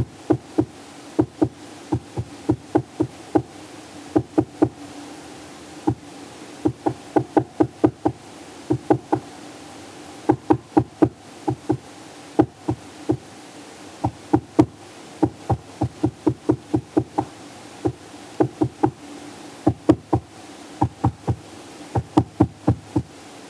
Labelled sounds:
Black Woodpecker (Dryocopus martius)
- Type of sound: drumming